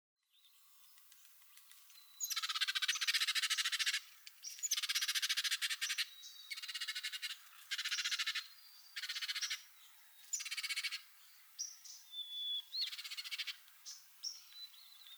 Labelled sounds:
Oak Titmouse (Baeolophus inornatus)
- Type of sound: call
- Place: Hollenbeck Canyon Trail, Jamul, San Diego County, California, United States
- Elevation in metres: 240
- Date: 2012-11-08 10:37